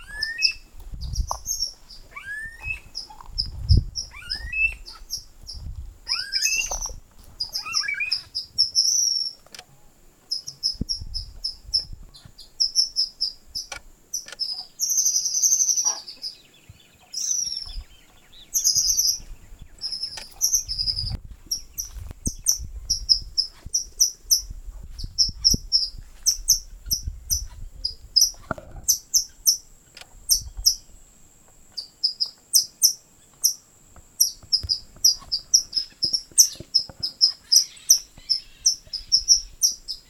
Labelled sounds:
White-throated Kingbird (Tyrannus albogularis)
- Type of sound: song